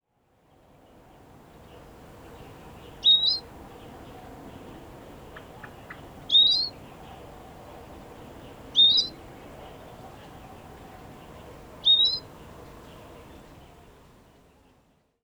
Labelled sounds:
Eurasian Siskin (Spinus spinus)
- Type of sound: call
- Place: Sheshan National Forest Park, Shanghai, China
- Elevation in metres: 30
- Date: 2024-02-08 13:14